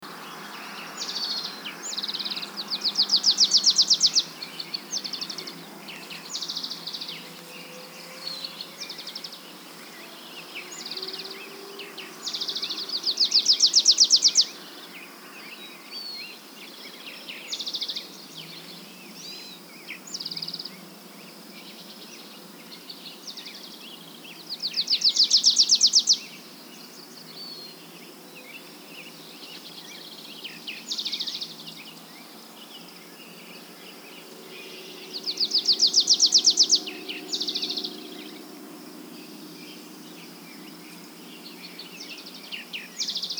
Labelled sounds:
Grace's Warbler (Setophaga graciae)
- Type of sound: song
- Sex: male
- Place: Cheyenne Mountain State Park, El Paso County, Colorado, United States
- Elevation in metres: 2000
- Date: 2017-06-02 07:11